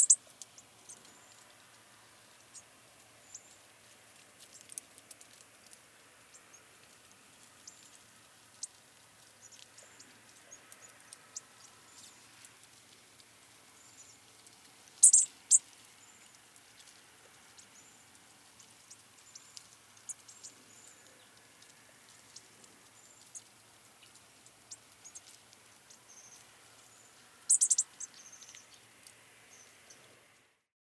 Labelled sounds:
American Bushtit (Psaltriparus minimus)
- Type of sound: call